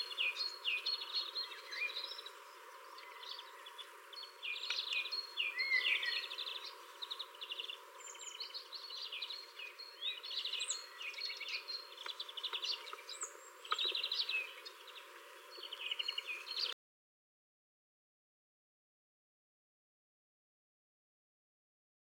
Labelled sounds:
European Greenfinch (Chloris chloris)